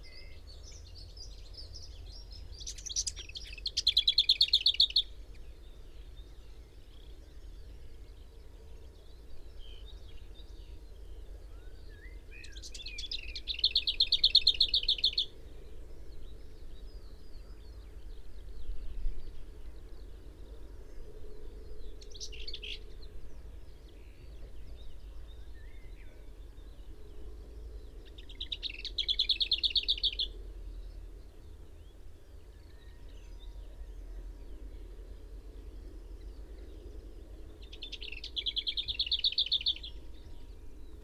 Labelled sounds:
Lesser Whitethroat (Curruca curruca)
- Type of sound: song